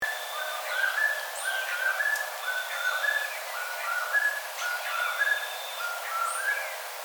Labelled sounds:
Black-fronted Wood Quail (Odontophorus atrifrons)
- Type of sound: song
- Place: RNA Hormiguero de Torcoroma, Ocaña, Norte de Santander, Colombia
- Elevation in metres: 1700
- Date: 2008-08-03 07:00
- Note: very distant birds; recording heavily amplified